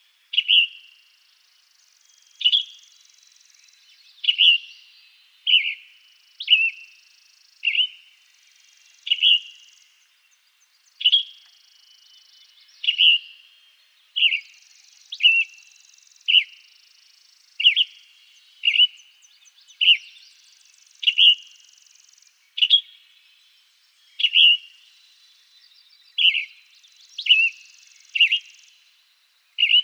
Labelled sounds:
Western Tanager (Piranga ludoviciana)
- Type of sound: song